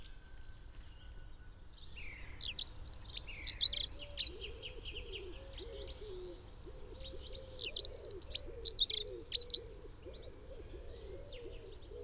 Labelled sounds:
Dunnock (Prunella modularis)
- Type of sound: song
- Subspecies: occidentalis
- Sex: male
- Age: adult
- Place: Ryedale District, (near Helperthorpe), North Yorkshire, England, United Kingdom
- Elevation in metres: 80
- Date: 2021-03-07 07:10